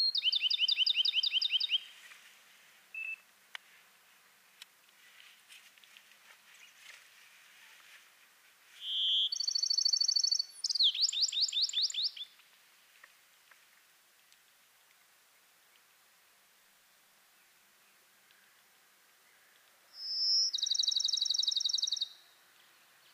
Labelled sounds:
Bachman's Sparrow (Peucaea aestivalis)
- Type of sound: song